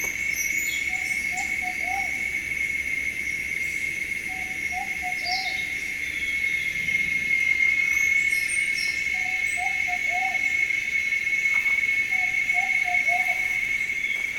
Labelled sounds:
Short-billed Pigeon (Patagioenas nigrirostris)
- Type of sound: song
- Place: Carara National Park, Puntarenas Province, Costa Rica
- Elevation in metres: 20
- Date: 2020-03-03 08:00